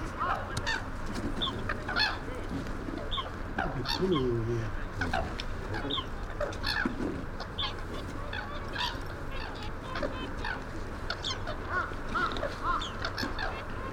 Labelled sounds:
Red-crowned Crane (Grus japonensis)
- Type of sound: call